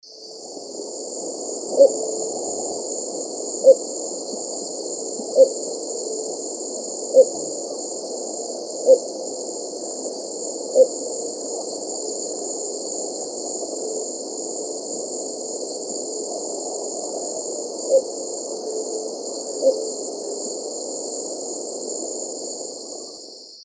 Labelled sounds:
Stripe-backed Bittern (Ixobrychus involucris)
- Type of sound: song
- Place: Acambuco, Tartagal, Salta, Argentina
- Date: 2005-10-08